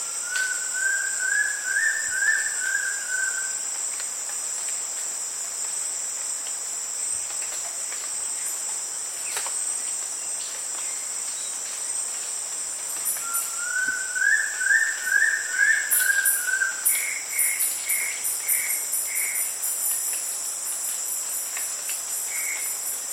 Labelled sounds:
Fasciated Antshrike (Cymbilaimus lineatus)
- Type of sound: song